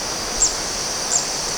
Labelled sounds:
Zitting Cisticola (Cisticola juncidis)
- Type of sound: song
- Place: Pemba North, Ngezi Forest edge, Tanzania
- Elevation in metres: 35
- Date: 2021-01-17 10:03
- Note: Song display